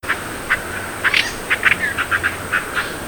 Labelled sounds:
Tanzanian Illadopsis (Illadopsis distans)
- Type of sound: call
- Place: Jozani Forest NP, Kusini, Unguja South Region, Tanzania
- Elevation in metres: 20
- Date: 2021-01-06 15:07